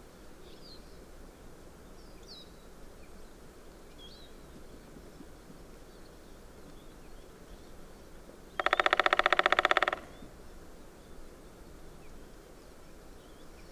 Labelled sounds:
Eurasian Three-toed Woodpecker (Picoides tridactylus)